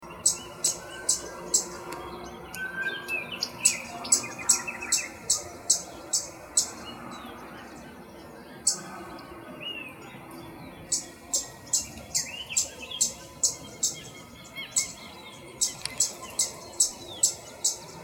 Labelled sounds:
Sparkling Violetear (Colibri coruscans)
- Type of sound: song
- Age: adult
- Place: Cajicá, Cajicá, Cundinamarca, Colombia
- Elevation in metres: 2600
- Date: 2020-02-07 09:30
- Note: individuo vocalizando a lo alto de una acacia